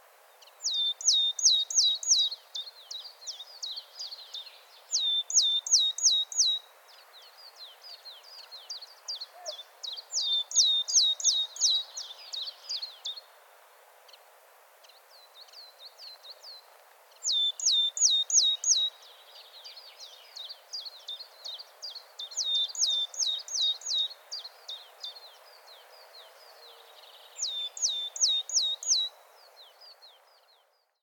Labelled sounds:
Willow Tit (Poecile montanus)
- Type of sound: song
- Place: Habkern, Interlaken District, Canton of Bern, Switzerland
- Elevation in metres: 1700
- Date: 2022-05-22 12:30